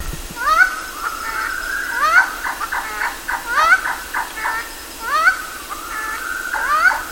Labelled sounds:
Helmeted Friarbird (Philemon buceroides)
- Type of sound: song
- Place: Wetar Island, Indonesia
- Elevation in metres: 190
- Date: 2014-10-11 17:30